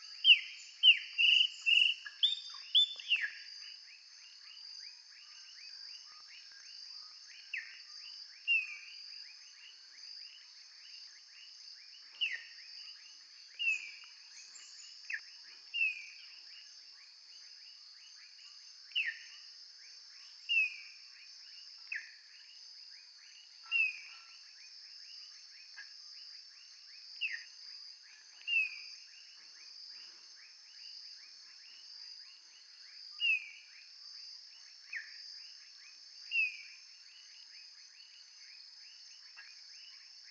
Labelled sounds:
Chopi Blackbird (Gnorimopsar chopi)